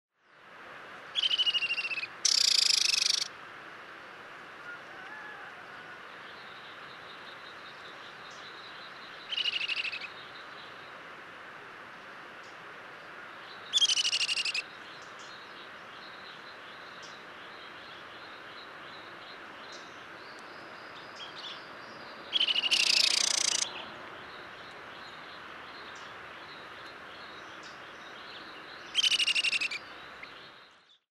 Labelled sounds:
Spectacled Weaver (Ploceus ocularis)
- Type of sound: call
- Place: Mutanda Nature Lodge, North-Western province, Zambia
- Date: 2019-09-16 06:30